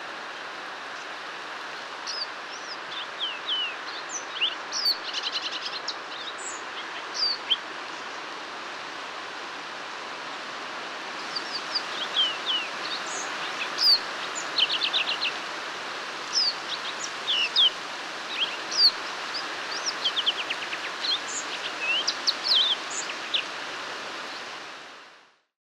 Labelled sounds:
Reichard's Seedeater (Crithagra reichardi)
- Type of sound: song